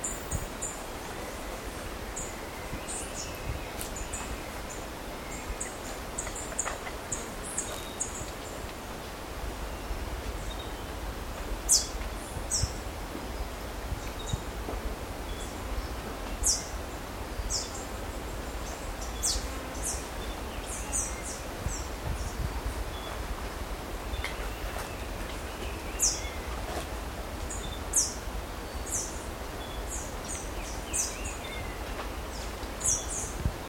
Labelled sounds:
Black-and-yellow Tanager (Chrysothlypis chrysomelas)
- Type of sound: call